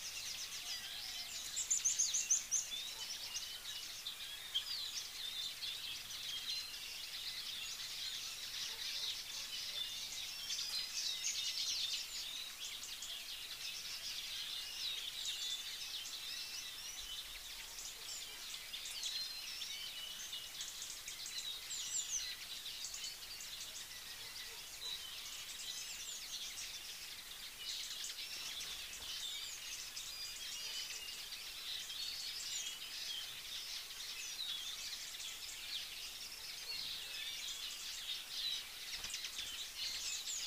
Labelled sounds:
Common Linnet (Linaria cannabina)